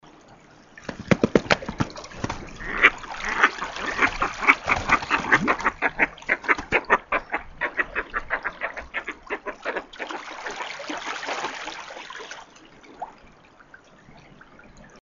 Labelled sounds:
Snowy Sheathbill (Chionis albus)
- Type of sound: call
- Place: Christiania Islands, Antarctica
- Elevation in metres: 0
- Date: 2004-12-17 10:35